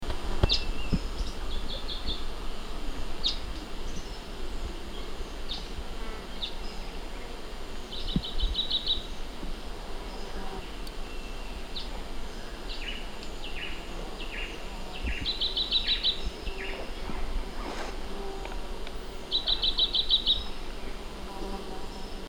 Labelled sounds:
Tropical Gnatcatcher (Polioptila plumbea)
- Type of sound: call
- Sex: male
- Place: Carauari, State of Amazonas, Brazil
- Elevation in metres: 100
- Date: 2014-12-04 09:30